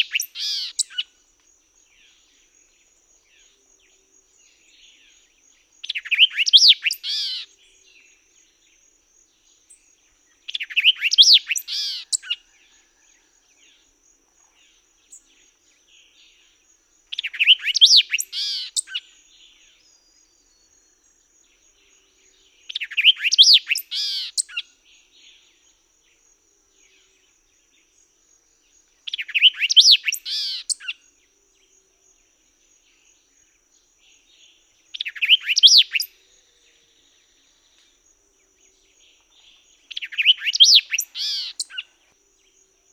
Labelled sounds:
Thick-billed Vireo (Vireo crassirostris)
- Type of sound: song